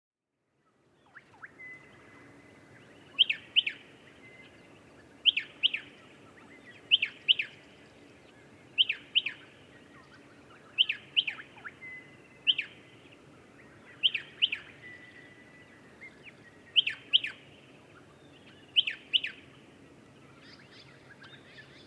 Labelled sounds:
Striated Pardalote (Pardalotus striatus)
- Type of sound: song
- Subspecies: striatus
- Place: Lune River, Huon Valley Council, Tasmania, Australia
- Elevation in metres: 50
- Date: 2020-11-18 09:30